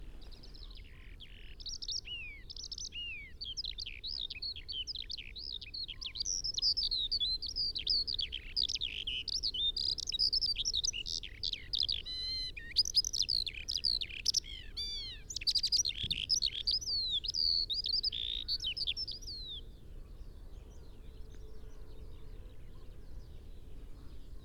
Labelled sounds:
Eurasian Skylark (Alauda arvensis)
- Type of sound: song
- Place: Ryedale District (near West Heslerton), North Yorkshire, England, United Kingdom
- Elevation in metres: 160
- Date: 2017-04-07 07:20